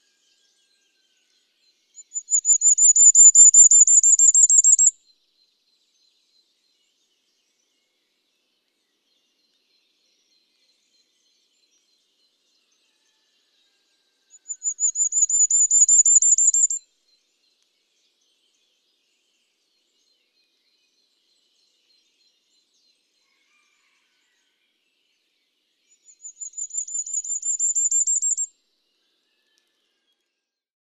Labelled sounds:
Common Firecrest (Regulus ignicapilla)
- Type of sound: song